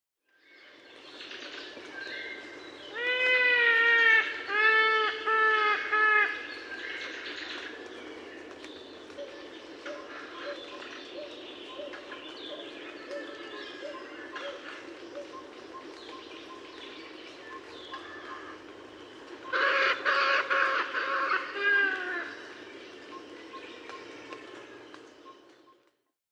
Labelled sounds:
Trumpeter Hornbill (Bycanistes bucinator)